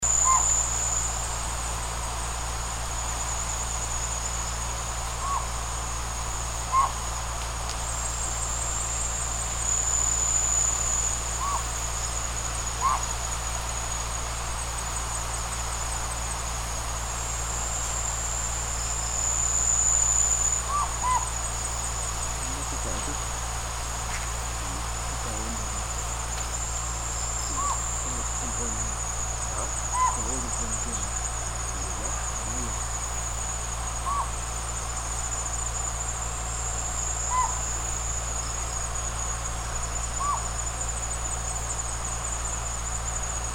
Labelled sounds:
Mantanani Scops Owl (Otus mantananensis)
- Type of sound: song
- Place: Mantanani Resort, Pulau Mantanani Besar, Sabah, Borneo, Malaysia
- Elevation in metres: 0
- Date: 2009-03-28 19:45
- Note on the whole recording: One bird about 15 meter up in the canopy at edge of Mantanani Resort, with a second bird responding